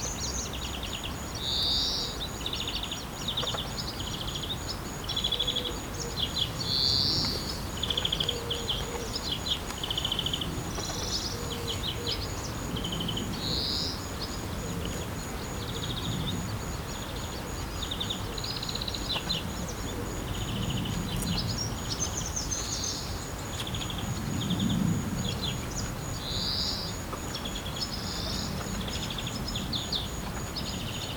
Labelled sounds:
European Greenfinch (Chloris chloris)
- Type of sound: song